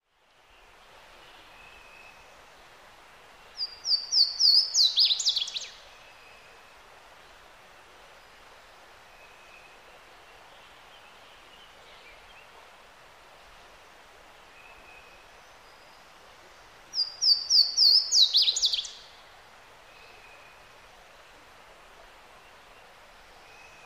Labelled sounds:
Louisiana Waterthrush (Parkesia motacilla)
- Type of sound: song
- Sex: male
- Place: Bankhead National Forest, Brushy Creek, Lawrence County, Alabama, United States
- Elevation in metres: 220
- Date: 2019-04-28 08:00
- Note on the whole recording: Territorial male singing from Eastern Hemlock about 15 feet above the creek and about 30 feet from recordist. This is the same bird as heard in XC468703 and XC469311